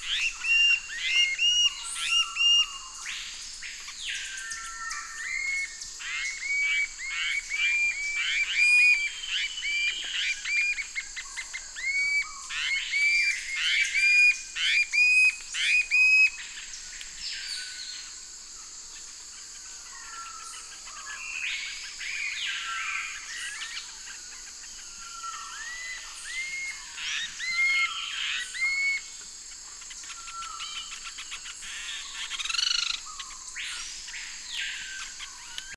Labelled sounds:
Purplish Jacamar (Galbula chalcothorax)